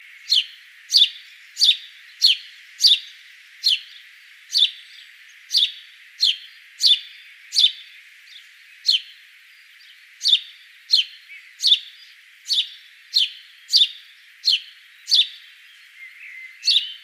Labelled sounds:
House Sparrow (Passer domesticus)
- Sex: male
- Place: Gümligen, Bern, Bern, Switzerland
- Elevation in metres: 550
- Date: 2015-05-19 11:00